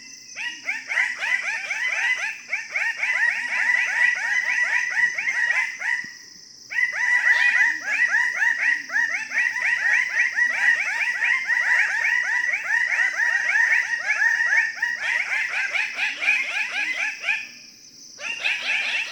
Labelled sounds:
Red Bird-of-paradise (Paradisaea rubra)
- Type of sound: song